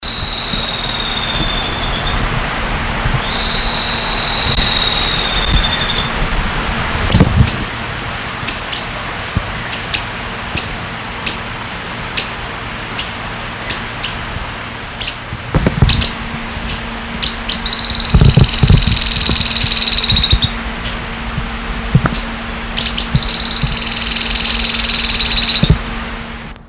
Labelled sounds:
Rufous-breasted Leaftosser (Sclerurus scansor)
- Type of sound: call, song
- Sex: male
- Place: Serra do Mar State Park. Cunha, Brazil
- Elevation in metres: 1100
- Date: 2004-10-01 08:00
- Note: Male on the ground of the forest, call and singing